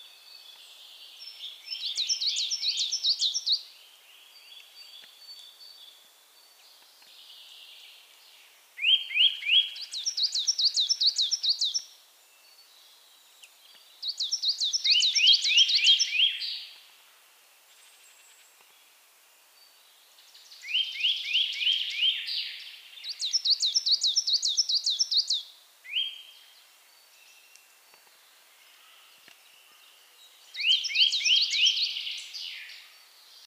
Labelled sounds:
Coal Tit (Periparus ater)
- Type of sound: song